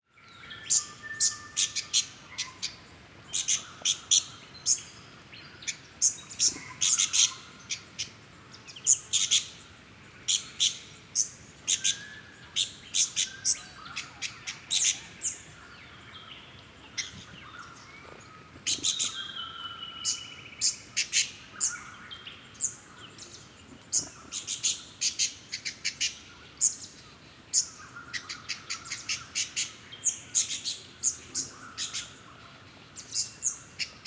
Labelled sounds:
Inland Thornbill (Acanthiza apicalis)
- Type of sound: call
- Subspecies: albiventris
- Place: The Pilliga, New South Wales, Australia
- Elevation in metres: 320
- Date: 2020-06-27 09:00